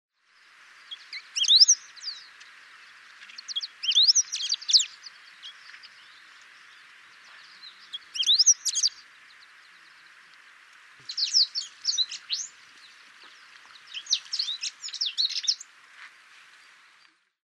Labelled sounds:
Drakensberg Siskin (Crithagra symonsi)
- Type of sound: song
- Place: Sani Pass road, Kwazulu-Natal, South Africa
- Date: 2014-10-28 11:00